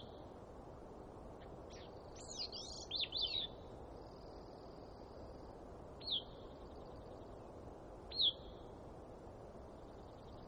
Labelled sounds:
Grey-cheeked Thrush (Catharus minimus)
- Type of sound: song